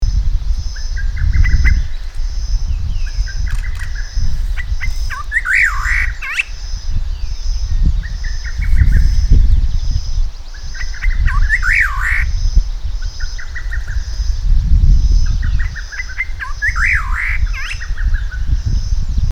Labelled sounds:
Great Parrotbill (Conostoma aemodium)
- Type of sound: song
- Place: Parrotbill Hike Tang Jia He Reserve, Sichuan, China
- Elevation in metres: 2100
- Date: 2014-06-02 12:00